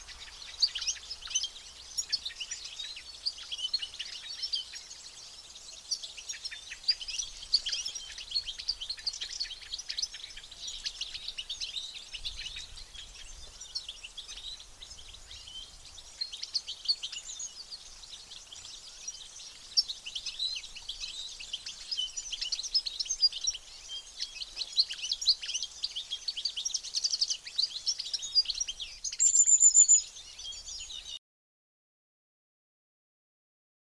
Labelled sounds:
European Goldfinch (Carduelis carduelis)